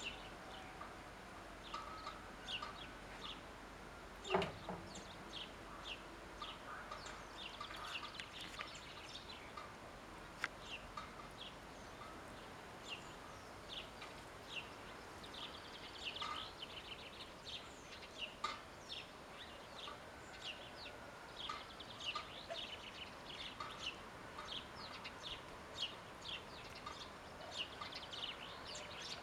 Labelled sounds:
House Sparrow (Passer domesticus)
- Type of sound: call